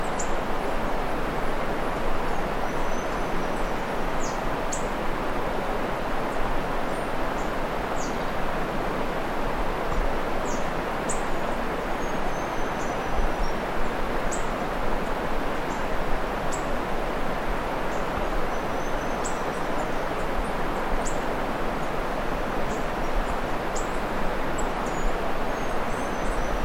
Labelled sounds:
Grey-hooded Bush Tanager (Cnemoscopus rubrirostris)
- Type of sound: call
- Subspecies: rubrirostris
- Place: La Sofia road, Sucumbios, Ecuador
- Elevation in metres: 2400
- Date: 2012-03-28 09:08
- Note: natural vocalization, one individual of a pair in a mixed flock